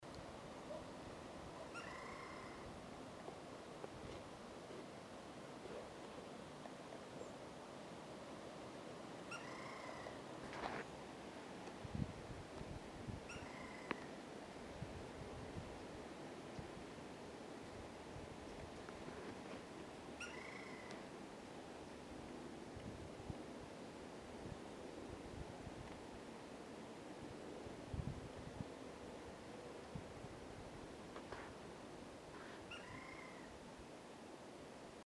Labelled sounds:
Lineated Woodpecker (Dryocopus lineatus)
- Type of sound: call
- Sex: male
- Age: adult
- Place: Alto Barrantes, San Ramón, Provincia de Alajuela, Costa Rica
- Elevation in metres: 1200
- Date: 2020-03-21 16:30